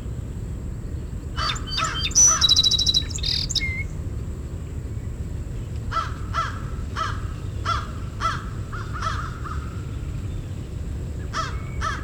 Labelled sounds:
Song Sparrow (Melospiza melodia)
- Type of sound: song